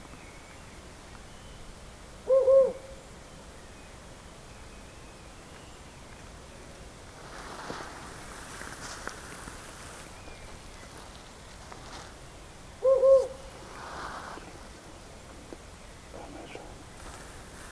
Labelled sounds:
Himalayan Owl (Strix nivicolum)
- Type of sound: song